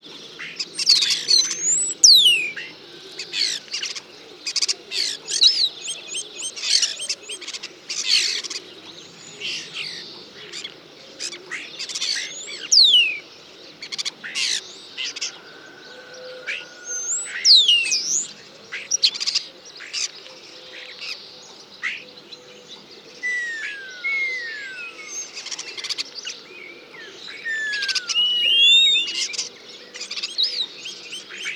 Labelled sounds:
Spotless Starling (Sturnus unicolor)
- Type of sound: song
- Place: Moraleja de Mata Cabras, Avila Province, Spain
- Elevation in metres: 800
- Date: 2013-03-28 06:48
- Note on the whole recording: Song from a flock